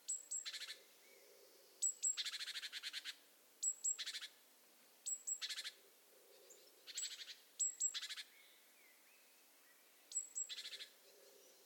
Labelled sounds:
Great Tit (Parus major)